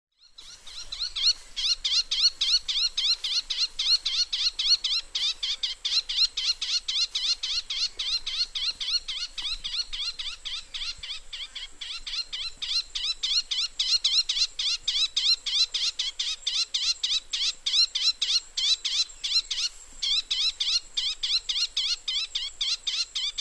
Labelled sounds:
Souimanga Sunbird (Cinnyris sovimanga)
- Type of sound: call
- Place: Ankarafantsika NP, Mahajanga, Madagascar
- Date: 2012-10-10 18:00